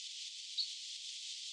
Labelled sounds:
Ortolan Bunting (Emberiza hortulana)
- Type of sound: flight call, nocturnal flight call
- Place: Ixelles Couronne, Bruxelles, Belgium
- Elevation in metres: 80
- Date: 2023-09-06 03:00